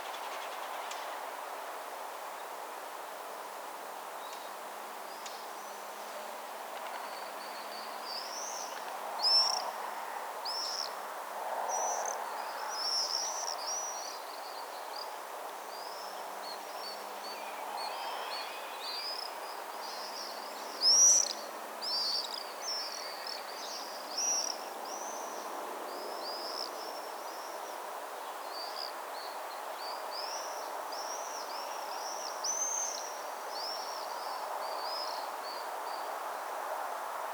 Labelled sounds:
Common Swift (Apus apus)
- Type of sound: call